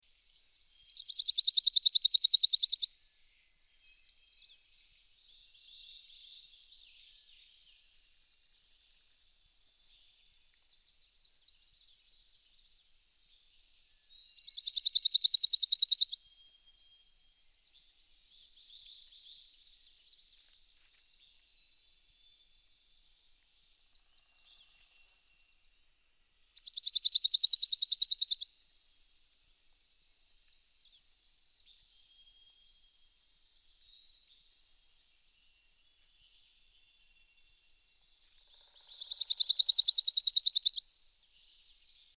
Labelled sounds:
Palm Warbler (Setophaga palmarum)
- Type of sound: song
- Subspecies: hypochrysea
- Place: Square Lake Bog, Aroostook Co., Maine, United States
- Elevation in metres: 190
- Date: 2011-05-30 06:30
- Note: natural vocalization; song from a bird singing from the top of a tall dead tree in the middle of a tamarack bog